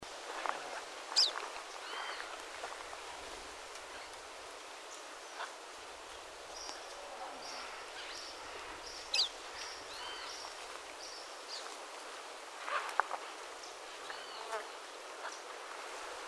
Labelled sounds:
Grey Seedeater (Sporophila intermedia)
- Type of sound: call
- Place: Hato Pinero, Cojedes, Venezuela
- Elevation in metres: 70
- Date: 2008-01-25 13:10
- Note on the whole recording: Call from male foraging near ground in tall grasses and shrubs near hacienda